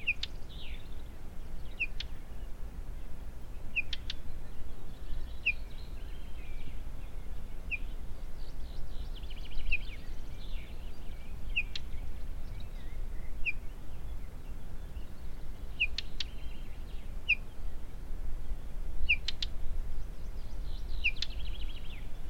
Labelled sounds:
Whinchat (Saxicola rubetra)
- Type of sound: alarm call